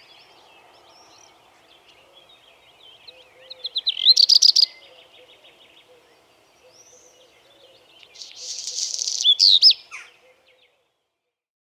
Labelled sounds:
Black Redstart (Phoenicurus ochruros)
- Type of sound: song